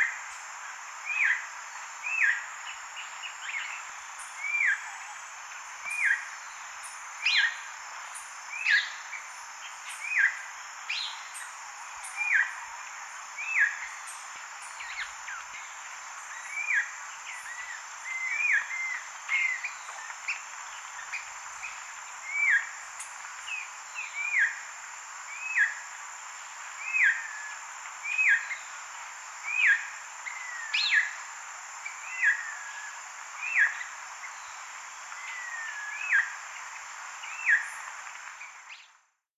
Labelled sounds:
Ihering's Antwren (Myrmotherula iheringi)
- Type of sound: song